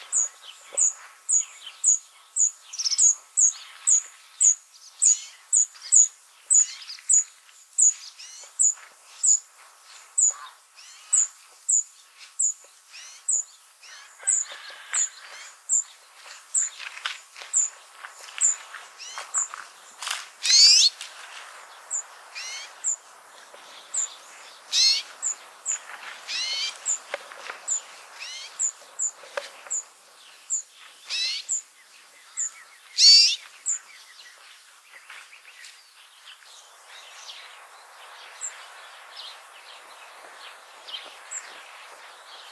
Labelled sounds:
European Serin (Serinus serinus)
- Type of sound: alarm call, various faint calls
- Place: Vauvert, Gard, Occitanie, France
- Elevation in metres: 0
- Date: 2017-04-23 14:00